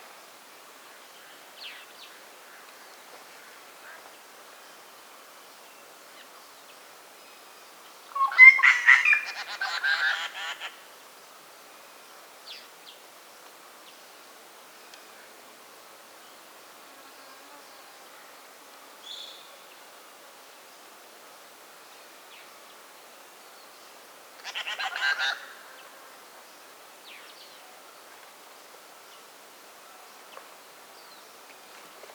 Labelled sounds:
Grey Treepie (Dendrocitta formosae)
- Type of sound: call